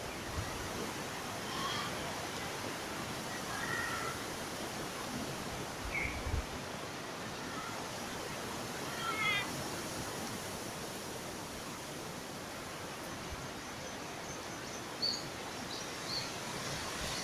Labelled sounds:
Australian Raven (Corvus coronoides)
- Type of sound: call